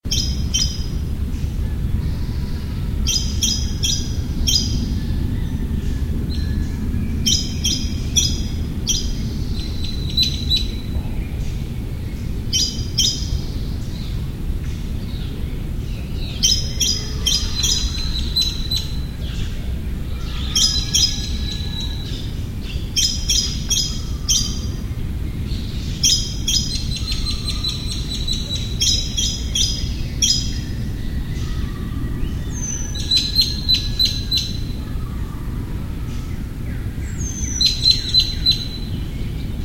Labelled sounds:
Chinese Blackbird (Turdus mandarinus)
- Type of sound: call
- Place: Hunan province Yueyang Dong Ting Lake, China
- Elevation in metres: 25
- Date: 2010-06-12